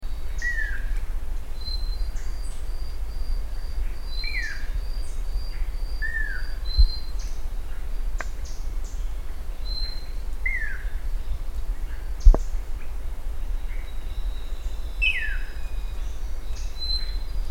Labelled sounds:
Long-tailed Manakin (Chiroxiphia linearis)
- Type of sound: call
- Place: Mexico, Chiapas El Triunfo
- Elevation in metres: 1400
- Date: 2012-02-27